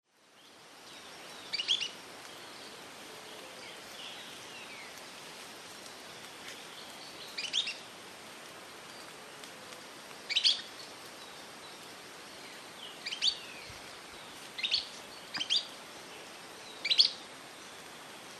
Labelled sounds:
Tawny-crowned Pygmy Tyrant (Euscarthmus meloryphus)
- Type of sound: call, song
- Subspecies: fulviceps
- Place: Reserva Natural La Ceiba (Zapotillo - Loja) El Oro de Pilares, Ecuador
- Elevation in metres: 380
- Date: 2015-02-27 08:00